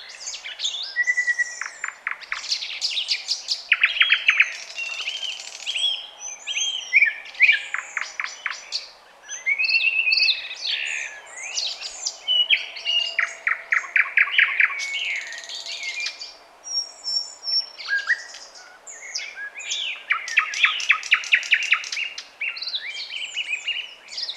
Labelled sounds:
Thrush Nightingale (Luscinia luscinia)
- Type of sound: song